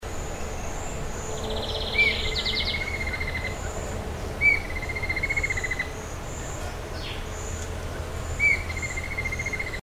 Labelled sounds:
Northern White-fringed Antwren (Formicivora intermedia)
- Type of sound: song
- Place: Colombia Parque Nacional Natural Macuira, Colombia
- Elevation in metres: 500
- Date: 2005-07-05 08:00